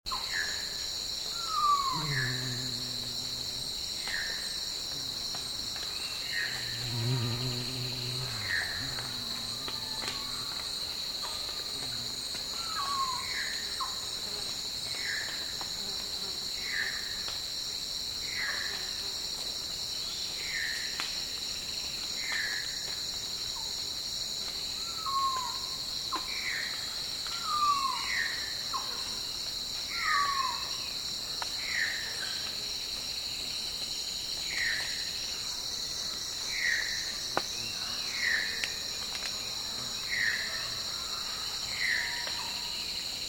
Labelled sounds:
Pavonine Quetzal (Pharomachrus pavoninus)
- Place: PNN Chiribiquete, cunaré- Amú, Colombia
- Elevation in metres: 350
- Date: 2001-01-02